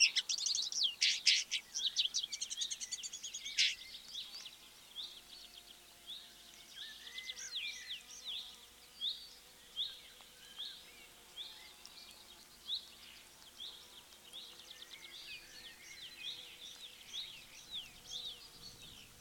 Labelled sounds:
Red-backed Shrike (Lanius collurio)